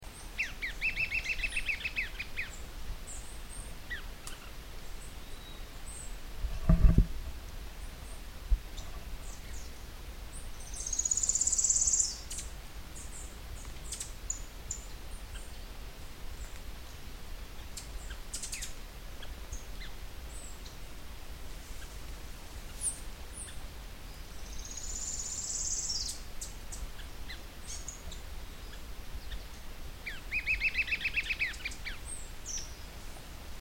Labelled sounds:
Black-capped Piprites (Piprites pileata)
- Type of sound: song
- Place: Gleba maior Reserva Biológica Estadual do Sassafrás, Doutor Pedrinho, Santa Catarina, Brazil
- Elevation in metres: 920
- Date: 2008-09-13 15:30
- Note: in a mixed flock